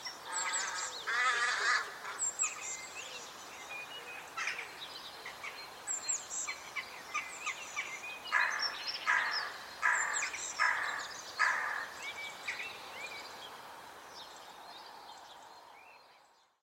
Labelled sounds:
Rook (Corvus frugilegus)
- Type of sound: call
- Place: Brederolaan, Eindhoven, Noord-Brabant, Netherlands
- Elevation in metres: 20
- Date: 2023-02-04 08:12